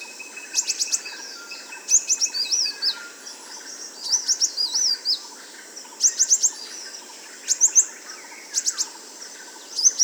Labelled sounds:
Ruby-cheeked Sunbird (Chalcoparia singalensis)
- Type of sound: song